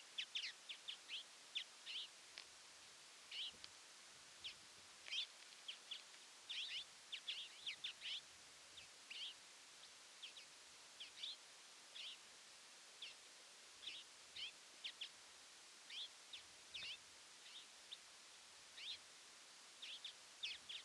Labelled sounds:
Twite (Linaria flavirostris)